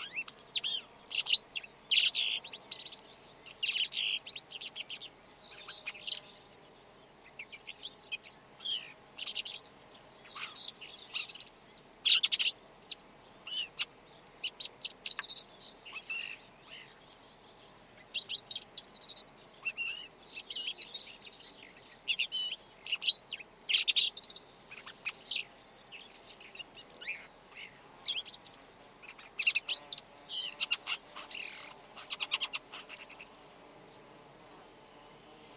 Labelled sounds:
Red-backed Shrike (Lanius collurio)